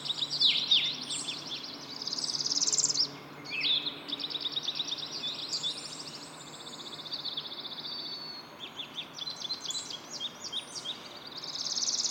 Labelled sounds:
Northern Parula (Setophaga americana)
- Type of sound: song